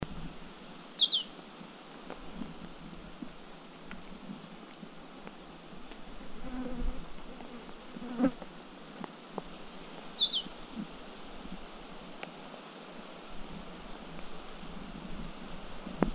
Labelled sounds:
Plumbeous Seedeater (Sporophila plumbea)
- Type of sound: song
- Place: Três Lagoas, Mato Grosso do Sul, Brazil
- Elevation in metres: 320
- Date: 2012-01-12 17:00